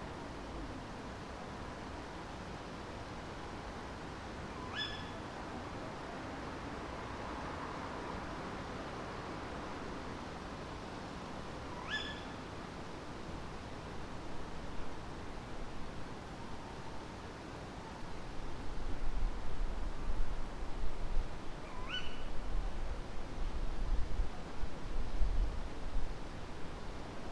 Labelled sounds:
Tawny Owl (Strix aluco)
- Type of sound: call